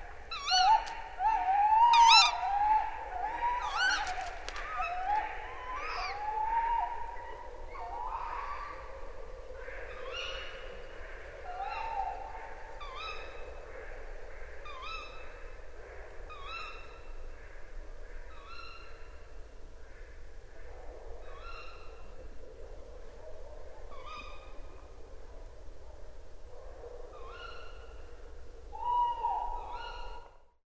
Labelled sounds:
Tawny Owl (Strix aluco)